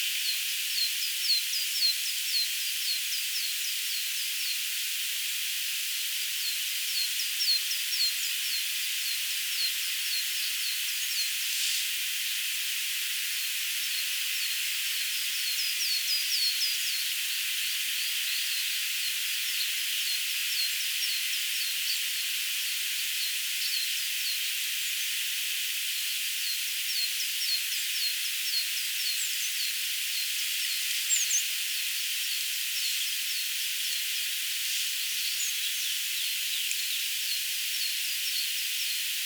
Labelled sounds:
Coal Tit (Periparus ater)
- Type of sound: call, song
- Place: Baikal Ringing Station, Tankhoy, Irkutsk, Russian Federation
- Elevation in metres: 440
- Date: 2018-05-20 06:40